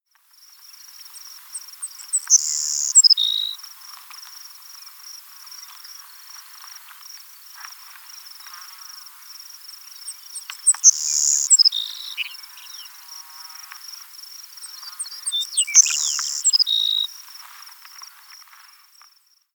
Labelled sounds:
Savannah Sparrow (Passerculus sandwichensis)
- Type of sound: song
- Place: Bitter Creek Wilderness Study Area, Valley County, Montana, United States
- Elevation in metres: 900
- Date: 2015-06-23
- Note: Field Number: MT2015 JRS 26; short grass prairie